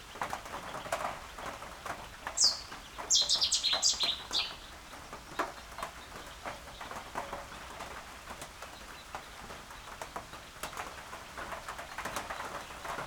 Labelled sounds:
Cetti's Warbler (Cettia cetti)
- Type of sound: song